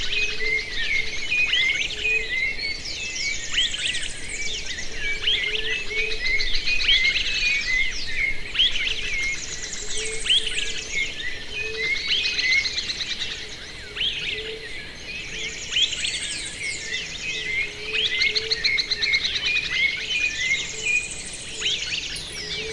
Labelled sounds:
Streaked Flycatcher (Myiodynastes maculatus)
- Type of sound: dawn song